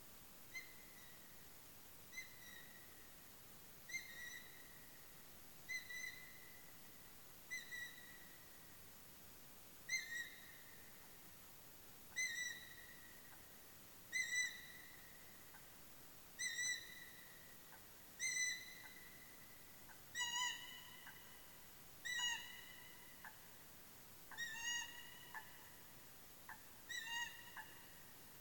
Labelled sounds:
Eurasian Coot (Fulica atra)
- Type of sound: call
- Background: Common Coot (Fulica atra)
- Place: Forstteich, Königsbrück, Saxony, Germany
- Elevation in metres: 160
- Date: 2023-04-09 04:03
- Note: I recorded this call only once during three nights of automated recording at that location, a beaver-dammed lake within a protected forest